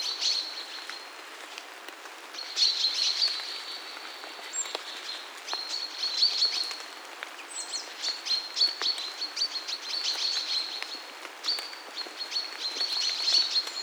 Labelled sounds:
Common Chaffinch (Fringilla coelebs)
- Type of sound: alarm call